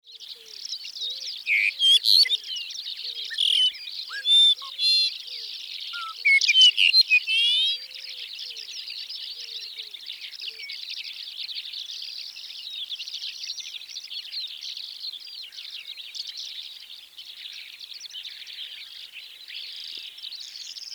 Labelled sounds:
Dupont's Lark (Chersophilus duponti)
- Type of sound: song
- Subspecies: duponti
- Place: Campo de Belchite (near Belchite), Zaragoza, Aragón, Spain
- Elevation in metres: 260
- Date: 2017-04-29 06:30
- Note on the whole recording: singing from ground